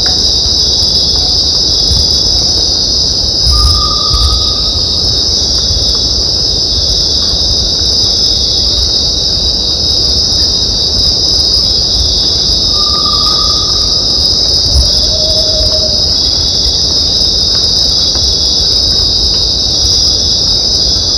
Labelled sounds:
Grey Tinamou (Tinamus tao)
- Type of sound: duet